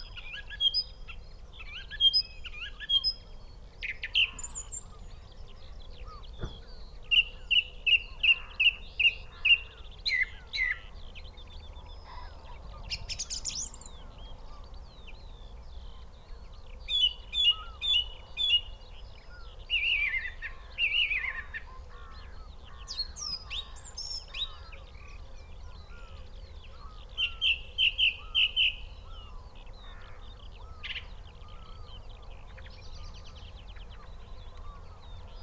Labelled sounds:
Song Thrush (Turdus philomelos)
- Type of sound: song